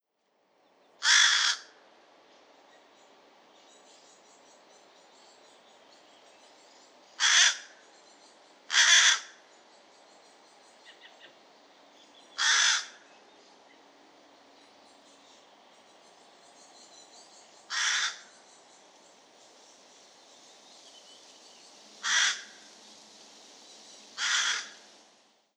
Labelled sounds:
Hooded Crow (Corvus cornix)
- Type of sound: call
- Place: Umeå stad, Västerbottens län, Sweden
- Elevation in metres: 10
- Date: 2021-07-07 09:00